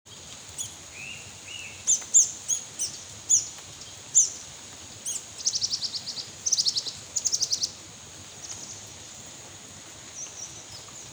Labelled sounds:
Bar-winged Flycatcher-shrike (Hemipus picatus)
- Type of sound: call
- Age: adult
- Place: Mama's house, Anjanwel, Ratnagiri, Maharashtra, India
- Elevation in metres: 10
- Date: 2022-07-01 17:30
- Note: Observed 3 individuals perched on very thin branch of a fig tree, may be busy in quarrel